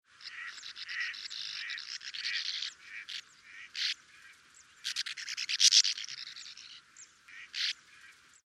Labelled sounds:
Sand Martin (Riparia riparia)
- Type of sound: call
- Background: Graszanger)
- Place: Achterhaven Zeebrugge, West-Vlaanderen, Belgium
- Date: 2007-05-20 13:10